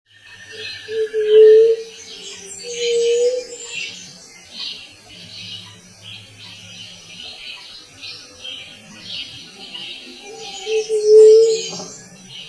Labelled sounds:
White-tipped Dove (Leptotila verreauxi)
- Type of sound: song
- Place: Santa Rosa National Park, Costa Rica